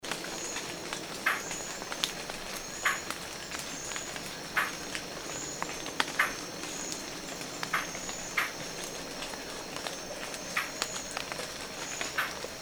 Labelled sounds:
Black-bellied Gnateater (Conopophaga melanogaster)
- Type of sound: canto
- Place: Trilha do Simoxenops - Carajás, Parauapebas-PA, Pará, Brazil
- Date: 2017-04-06 09:35